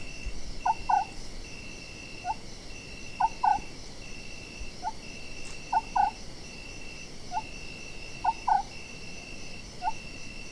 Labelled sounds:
Oriental Scops Owl (Otus sunia)
- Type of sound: call